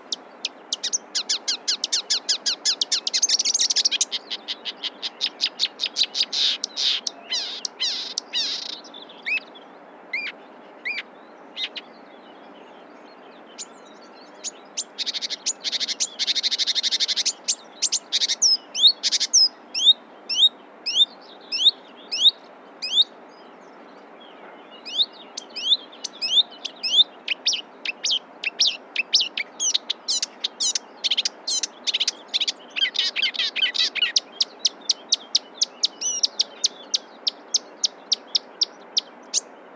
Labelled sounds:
Marsh Warbler (Acrocephalus palustris)
- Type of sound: song